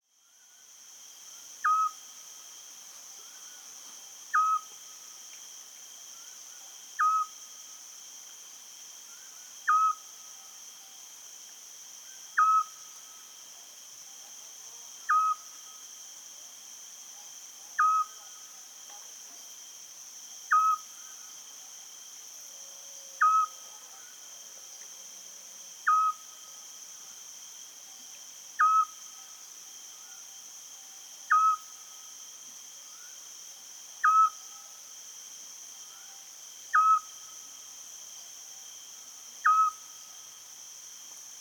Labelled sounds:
Eurasian Scops Owl (Otus scops)
- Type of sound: song
- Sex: male
- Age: adult
- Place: Valle del Guadiato (near Villaviciosa de Córdoba), Córdoba, Andalucía, Spain
- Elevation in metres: 320
- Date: 2022-09-07
- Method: in the hand
- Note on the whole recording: Grabado en un pastizal con árboles variados dispersos y un pequeño embalse